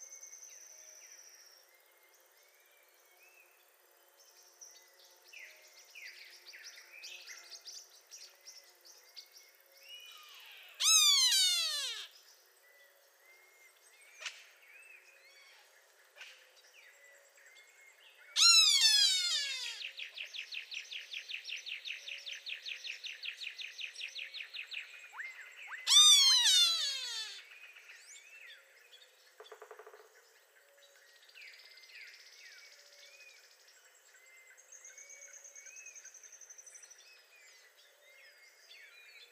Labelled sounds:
Slender-billed Kite (Helicolestes hamatus)
- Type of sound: call